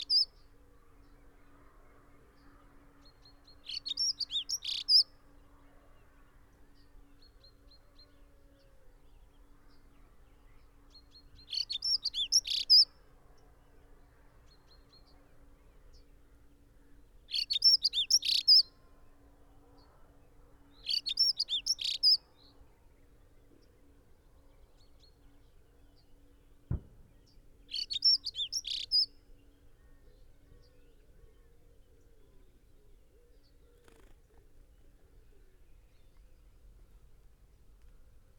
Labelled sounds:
Dunnock (Prunella modularis)
- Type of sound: song